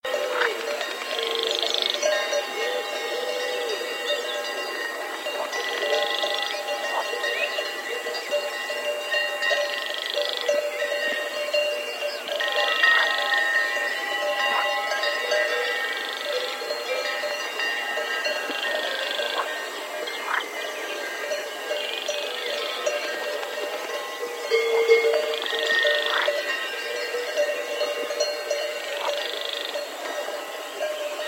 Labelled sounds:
Baillon's Crake (Zapornia pusilla)
- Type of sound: song
- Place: Kleinbösingen, See District, Freiburg, Switzerland
- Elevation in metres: 480
- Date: 2017-06-05 17:00
- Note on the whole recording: same ind. as XC374016